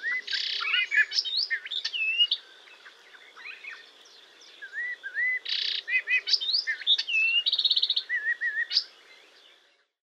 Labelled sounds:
Mountain Yellow Warbler (Iduna similis)
- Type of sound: song